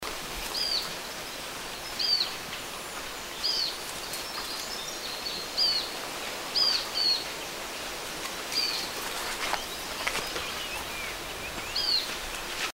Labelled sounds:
Souimanga Sunbird (Cinnyris sovimanga)
- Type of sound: call
- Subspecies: apolis
- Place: Parc Mosa, Ifaty, Toliara, Madagascar
- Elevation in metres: 20
- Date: 2013-11-28 11:00